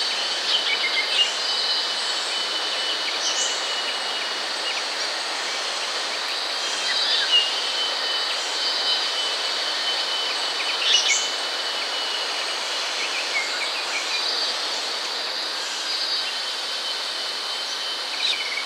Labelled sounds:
Spotted Fantail (Rhipidura perlata)